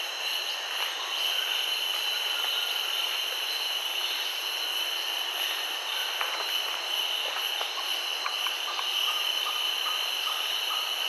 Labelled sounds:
Red-naped Trogon (Harpactes kasumba)
- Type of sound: song